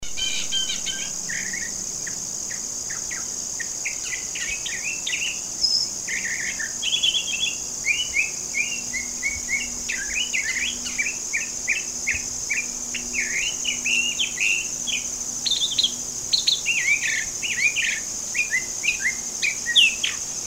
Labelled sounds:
Northern Mockingbird (Mimus polyglottos)
- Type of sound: song
- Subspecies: polyglottos
- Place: Knoxville, Tennessee, United States
- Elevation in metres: 300
- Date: 2010-09-30
- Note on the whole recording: Imitation of: Blue Jay, Eastern Towhee, Eastern Bluebird, Carolina Wren. My cat comes in at the end and sets of the Carlina Wrens in XC62788